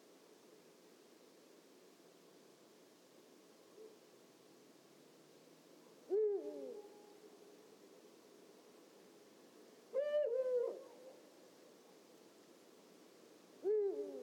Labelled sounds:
Eurasian Eagle-Owl (Bubo bubo)
- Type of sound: song